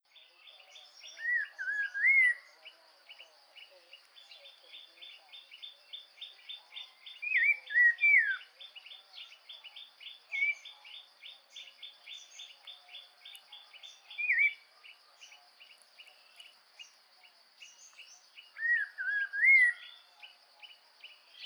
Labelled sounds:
Abbott's Babbler (Malacocincla abbotti)
- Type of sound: song
- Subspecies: altera
- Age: adult
- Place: Ban Dongkhamxang, Vientiane Prefecture, Laos
- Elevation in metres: 170
- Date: 2020-04-19 07:00